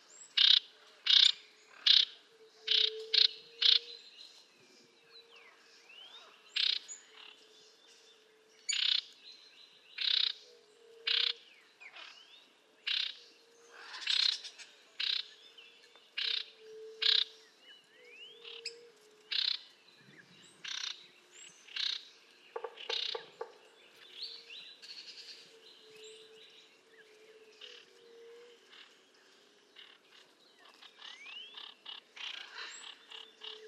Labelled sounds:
Sinaloa Wren (Thryophilus sinaloa)
- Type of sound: alarm call, call
- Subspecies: sinaloa
- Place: Panuco Road, Sinaloa, Mexico
- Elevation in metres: 600
- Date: 2019-04-19 07:45
- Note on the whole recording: scold/fuss (no idea at what)